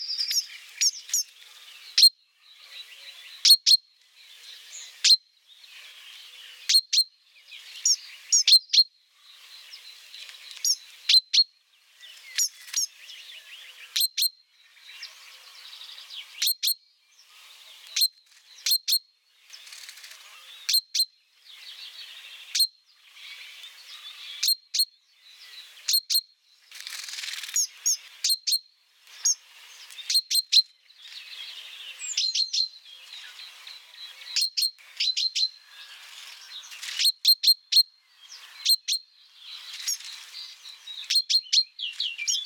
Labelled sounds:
Common Chaffinch (Fringilla coelebs)
- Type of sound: alarm call, call
- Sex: female, male
- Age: adult
- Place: Lussat, Creuse, Nouvelle-Aquitaine, France
- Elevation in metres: 380
- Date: 2021-04-25 09:00